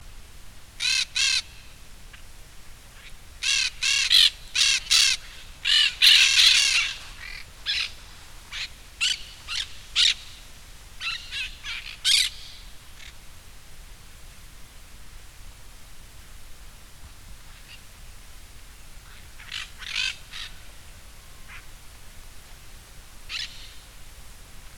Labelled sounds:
Peach-fronted Parakeet (Eupsittula aurea)
- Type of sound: call
- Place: Chapada dos Guimaraes, Mato Grosso, Brazil
- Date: 2005-07-19 10:30
- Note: ID certainty 100%. (Archiv. tape 371 side A track 43 seq. A)